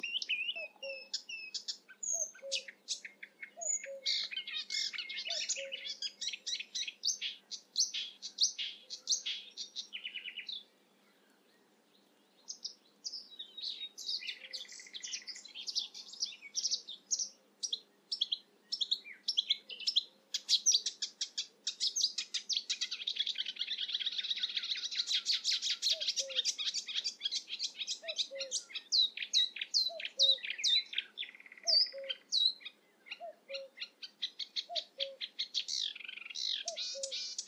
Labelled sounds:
Marsh Warbler (Acrocephalus palustris)
- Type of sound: song
- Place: Oder-Spree (near Storkow (Mark)), Brandenburg, Germany
- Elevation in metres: 40
- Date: 2020-05-21 04:52